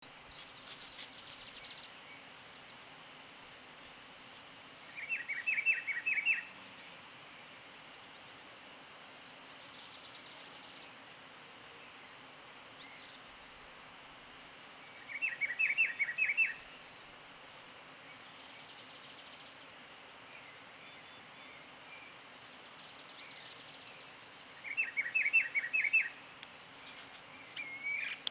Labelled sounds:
Lined Seedeater (Sporophila lineola)
- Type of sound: song
- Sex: male
- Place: Itirapina, Itirapina, São Paulo, Brazil
- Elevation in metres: 650
- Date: 2015-03-13 16:00
- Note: Bird was clearly visible to the observer during all recording procedure